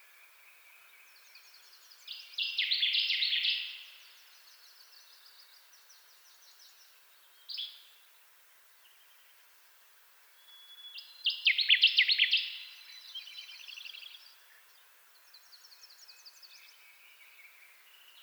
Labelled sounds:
Connecticut Warbler (Oporornis agilis)
- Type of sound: song